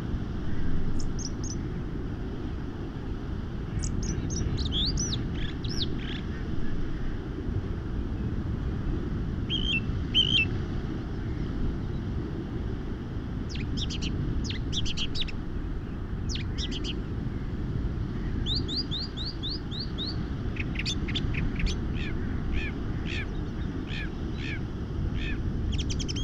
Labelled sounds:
Song Thrush (Turdus philomelos)